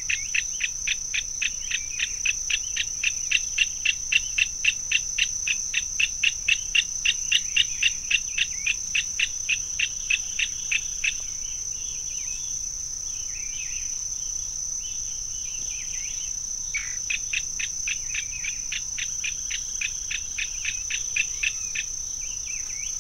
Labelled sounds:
Russet-crowned Crake (Rufirallus viridis)
- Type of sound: call